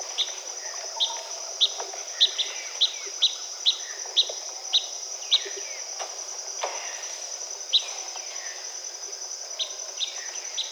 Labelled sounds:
White-throated Pewee (Contopus albogularis)
- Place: Regina, Arrondissement of Cayenne, French Guiana
- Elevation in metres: 60
- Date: 2023-08-11